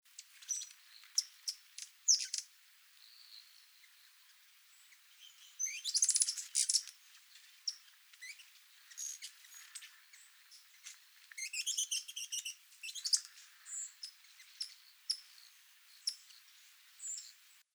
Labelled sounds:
Rivoli's Hummingbird (Eugenes fulgens)
- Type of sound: call
- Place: Portal, Arizona, United States
- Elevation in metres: 1400
- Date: 2012-08-21 16:45